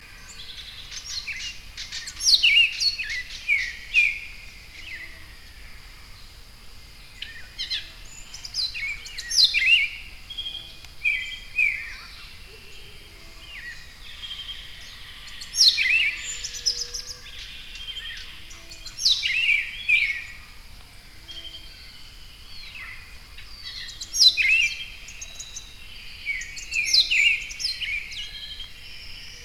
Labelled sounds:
Buff-throated Saltator (Saltator maximus)
- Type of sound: song
- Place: Raudales road, Chiapas, Mexico
- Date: 2003-04-14 08:30
- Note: ID certainty 100%. (Archiv. tape 167 side A track 8 seq. A)